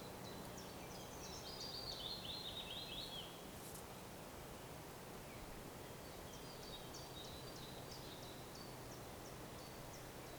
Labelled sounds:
Willow Warbler (Phylloscopus trochilus)
- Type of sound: song